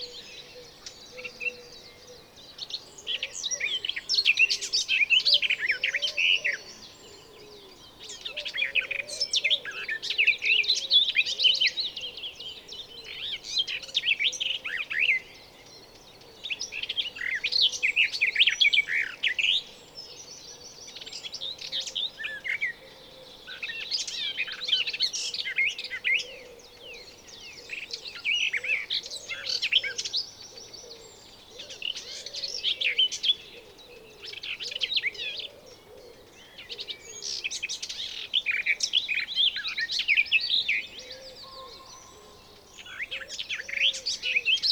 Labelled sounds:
Garden Warbler (Sylvia borin)